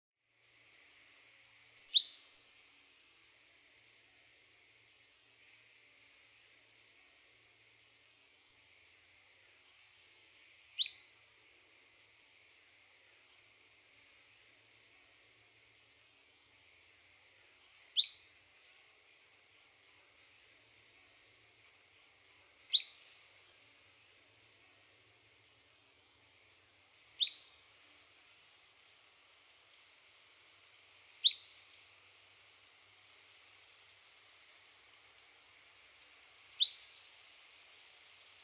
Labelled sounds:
La Sagra's Flycatcher (Myiarchus sagrae)
- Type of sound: call
- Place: Matheson Hammock Park, Miami-Dade County, Florida, United States
- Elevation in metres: 0
- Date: 2014-01-25 14:08
- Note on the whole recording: vagrant city park habitat with many trees, edited out noisy picnickers